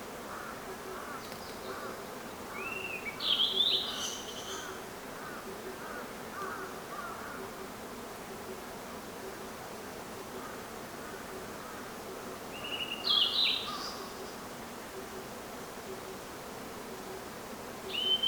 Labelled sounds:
Yellow-rumped Flycatcher (Ficedula zanthopygia)
- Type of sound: song